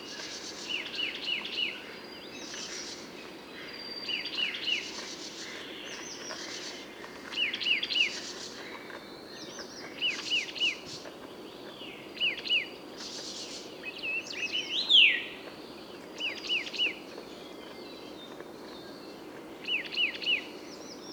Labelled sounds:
Brown Bullfinch (Pyrrhula nipalensis)
- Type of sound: call
- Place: Nanheng, Taiwan
- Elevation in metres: 1500
- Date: 2020-04-15 07:00